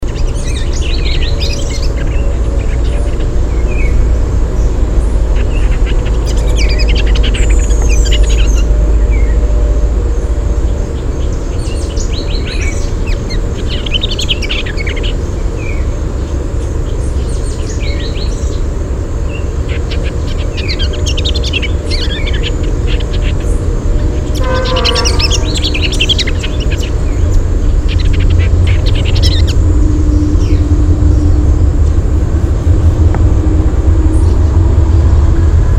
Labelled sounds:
House Wren (Troglodytes aedon)
- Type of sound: song
- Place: Sendero Heliconia, Pozo Azul, La Virgen Sarapiqui, Heredia, Costa Rica
- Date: 2010-06-18 6:57